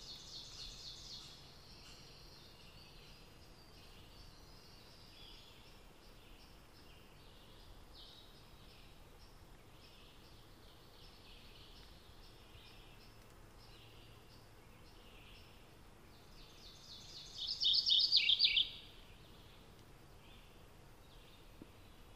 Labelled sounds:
Mourning Warbler (Geothlypis philadelphia)
- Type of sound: song